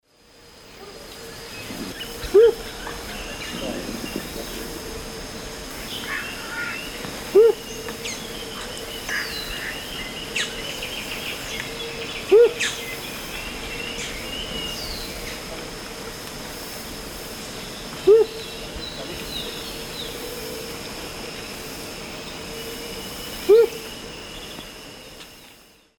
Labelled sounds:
Whooping Motmot (Momotus subrufescens)
- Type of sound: song
- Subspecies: argenticinctus
- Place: Loja: Macará-Zapotillo road, Ecuador
- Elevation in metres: 600